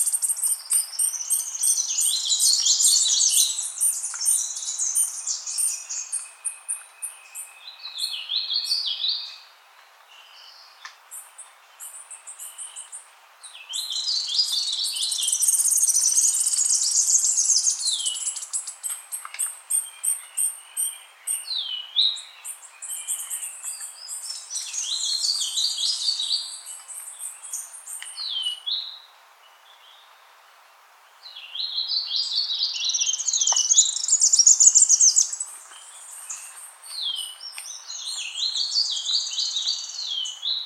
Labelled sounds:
Rufous-rumped Antwren (Euchrepomis callinota)
- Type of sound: song